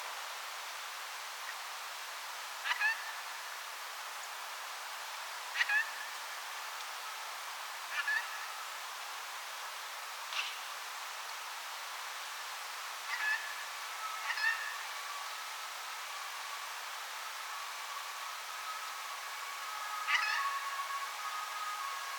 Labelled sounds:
Greater White-fronted Goose (Anser albifrons)
- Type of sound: nocturnal flight call
- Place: Bremerhaven, Bremen, Germany
- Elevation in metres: 10
- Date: 2020-10-10 20:30